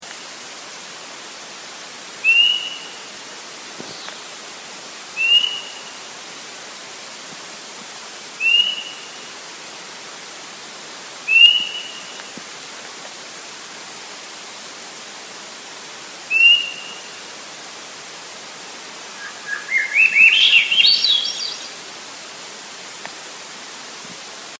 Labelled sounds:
Swainson's Thrush (Catharus ustulatus)
- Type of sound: call, song
- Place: Washington (near Cook), Skamania County, Washington, United States
- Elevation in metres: 600
- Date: 2014-07-11 20:00
- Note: Typical songs and calls from understory of coniferous forest. Amplified and high pass filter with Audacity